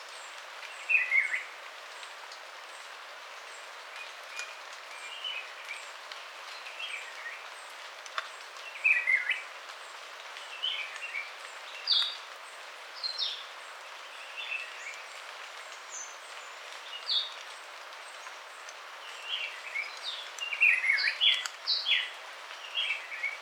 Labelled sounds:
Rufous-browed Peppershrike (Cyclarhis gujanensis)
- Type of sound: song
- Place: Bosque El Algarrobo, Vereda San Pedro, Tamara, Casanare, Colombia
- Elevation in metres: 560
- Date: 2015-03-21 10:00